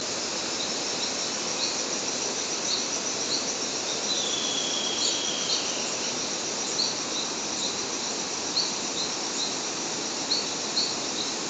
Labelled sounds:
Streak-headed Woodcreeper (Lepidocolaptes souleyetii)
- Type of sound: song
- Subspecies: lineaticeps
- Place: Santa María, Boyacá, Colombia
- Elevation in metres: 750
- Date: 2016-05-18 07:39